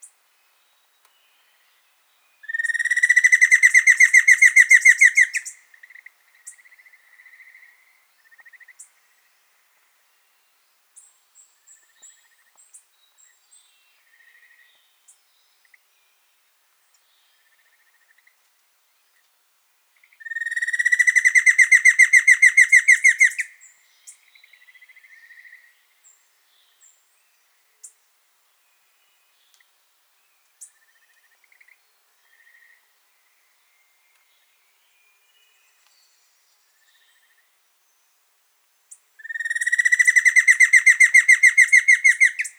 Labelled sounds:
Giant Antshrike (Batara cinerea)
- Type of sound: song